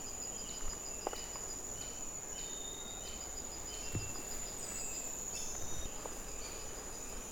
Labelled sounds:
Golden-crowned Spadebill (Platyrinchus coronatus)
- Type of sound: call
- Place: Bosque del Rio Tigre Lodge, Osa Peninsula, Costa Rica
- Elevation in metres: 80
- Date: 2020-03-06 07:00
- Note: Bird seen by guide only